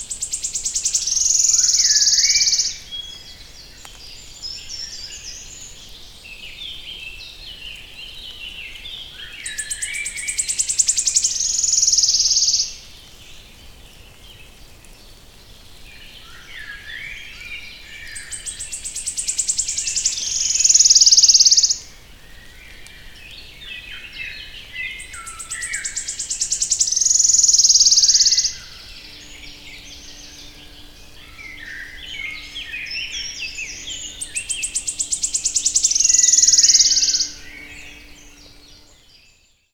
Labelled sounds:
Wood Warbler (Phylloscopus sibilatrix)
- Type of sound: song